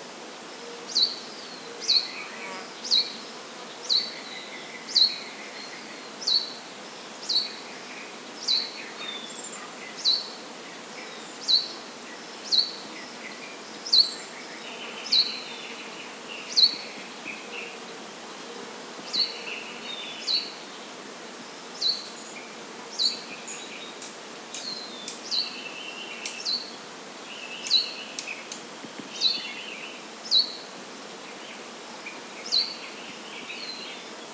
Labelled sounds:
Hutton's Vireo (Vireo huttoni)